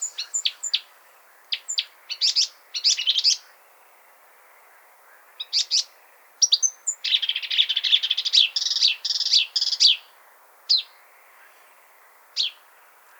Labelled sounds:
Marsh Warbler (Acrocephalus palustris)